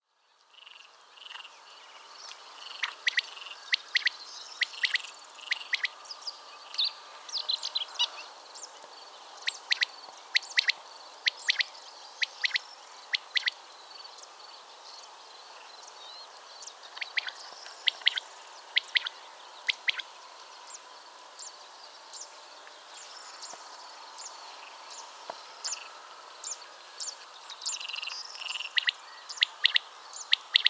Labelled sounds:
Common Quail (Coturnix coturnix)
- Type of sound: song
- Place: Aljarafe (near Isla Mayor), Sevilla, Andalucía, Spain
- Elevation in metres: 0
- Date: 2018-05-07 09:00